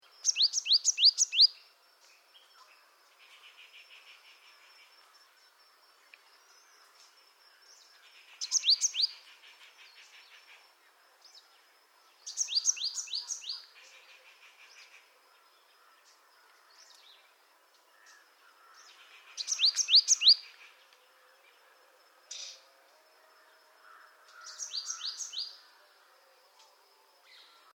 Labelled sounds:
Cinereous Tit (Parus cinereus)
- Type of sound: song
- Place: Bommayapalayam, Villupuram, Tamil Nadu, India
- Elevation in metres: 50
- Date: 2016-12-25 11:00
- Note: Small bird with powerful song. Sing high up at various times of the day. Petit oiseau au chant puissant. Chante haut perché à divers moments de la journée